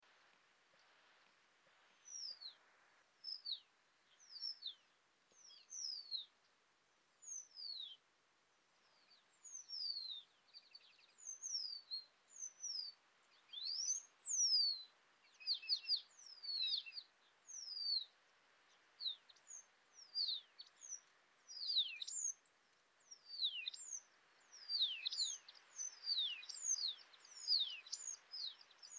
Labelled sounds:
Chinese Penduline Tit (Remiz consobrinus)
- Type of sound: song
- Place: Cape Nanhui, China
- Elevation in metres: 0
- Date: 2021-04-10 07:52